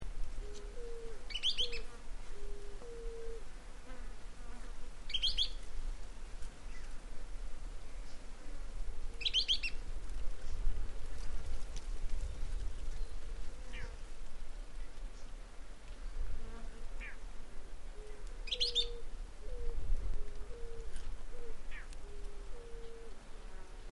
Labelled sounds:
Tawny-crowned Pygmy Tyrant (Euscarthmus meloryphus)
- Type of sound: call
- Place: Chaparri Lodge, Lambayeque, Peru
- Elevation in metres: 440
- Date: 2011-05-09 17:44
- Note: Insistent chittery call, from a bush close to the ground, ~7m from my position